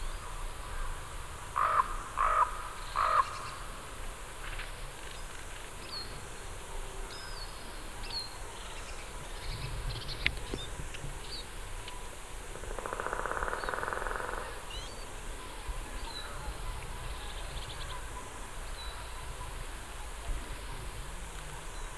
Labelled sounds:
Northern Raven (Corvus corax)
- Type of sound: call